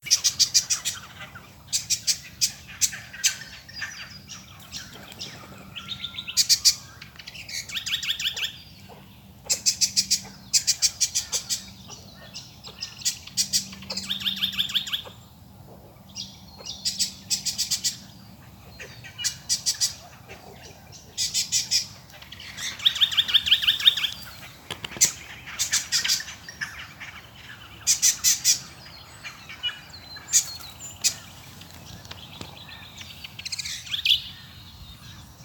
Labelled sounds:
Brown Honeyeater (Lichmera indistincta)
- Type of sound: song
- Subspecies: ocularis
- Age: adult
- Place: Aspley, Brisbane City, Queensland, Australia
- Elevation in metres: 30
- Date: 2020-06-28 07:29